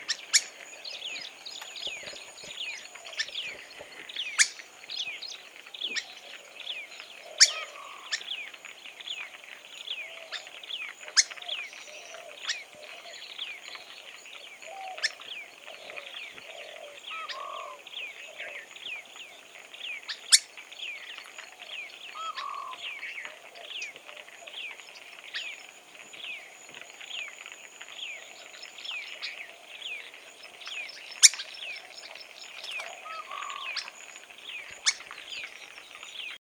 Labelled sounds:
Sirkeer Malkoha (Taccocua leschenaultii)
- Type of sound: call